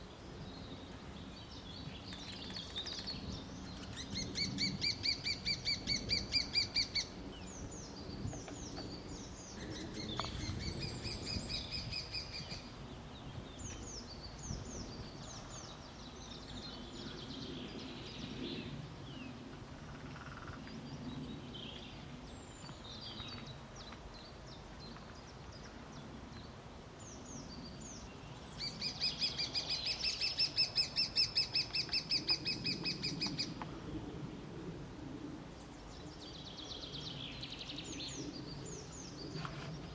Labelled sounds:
Lesser Spotted Woodpecker (Dryobates minor)
- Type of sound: call, drumming
- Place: Hoenderloo, Ede, Gelderland, Netherlands
- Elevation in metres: 50
- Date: 2015-04-16 09:30
- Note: calling at: 0:03, 0:09 and 0:28 drumming at: 0:01 and 0:19